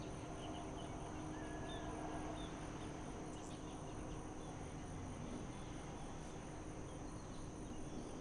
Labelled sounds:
Hooded Mannikin (Lonchura spectabilis)
- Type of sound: call
- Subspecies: spectabilis
- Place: Rabaul District, East New Britain Province, Papua New Guinea
- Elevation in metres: 10
- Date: 2015-04-22 14:00
- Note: Small flock feeding along road